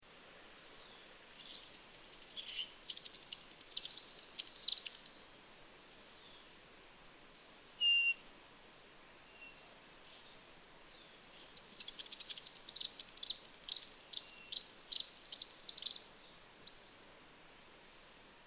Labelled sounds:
Equatorial Greytail (Xenerpestes singularis)
- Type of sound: call
- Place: Puerto Minero, Zamora-Chinchipe, Ecuador
- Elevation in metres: 1400
- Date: 2012-04-07 10:00
- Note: calls from one of a pair in response to playback